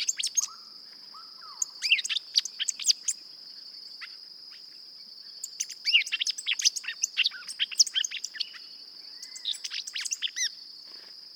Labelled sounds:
Green-chinned Euphonia (Euphonia chalybea)
- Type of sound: song